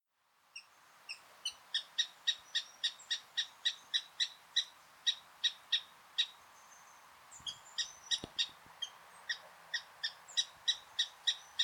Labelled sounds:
Water Rail (Rallus aquaticus)
- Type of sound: alarm call
- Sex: male
- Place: Limoges, Haute-Vienne, Nouvelle-Aquitaine, France
- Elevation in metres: 220
- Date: 2019-10-31 12:46